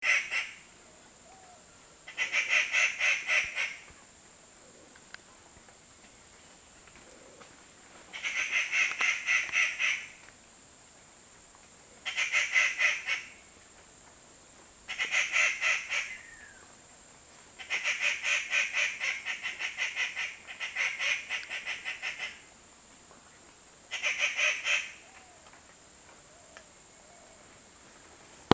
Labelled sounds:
Rufous Treepie (Dendrocitta vagabunda)
- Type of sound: song
- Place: Bazarghat F.V., Karimganj, Assam, India
- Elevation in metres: 50
- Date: 2014-11-09 08:30
- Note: Unknown bird heard along with a number of other birds. Identified by Marc Anderson